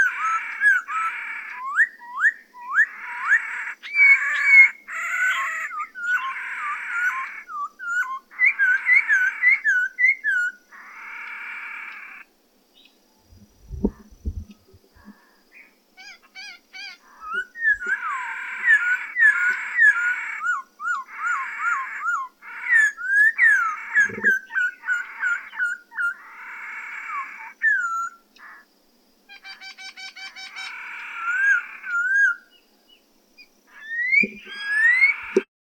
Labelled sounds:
Chestnut-backed Laughingthrush (Pterorhinus nuchalis)